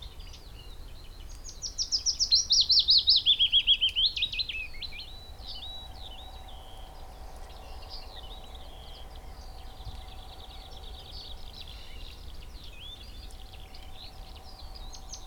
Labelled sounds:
Willow Warbler (Phylloscopus trochilus)
- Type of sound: song